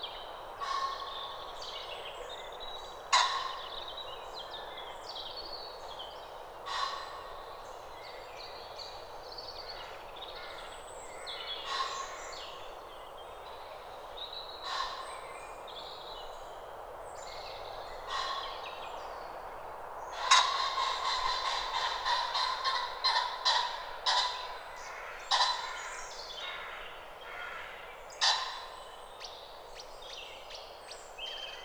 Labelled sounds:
Common Pheasant (Phasianus colchicus)
- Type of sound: call